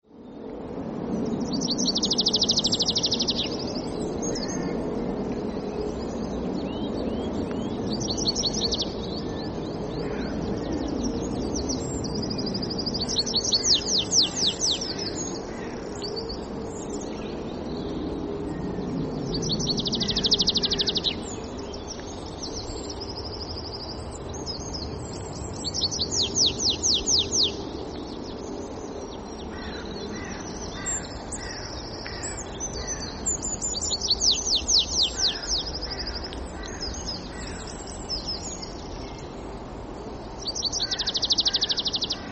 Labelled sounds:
Tree Pipit (Anthus trivialis)
- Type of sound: song
- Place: Puttenham Common, United Kingdom
- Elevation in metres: 90
- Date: 2021-04-25 08:17